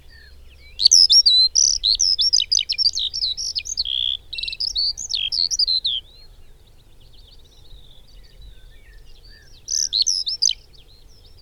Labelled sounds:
Eurasian Skylark (Alauda arvensis)
- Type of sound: song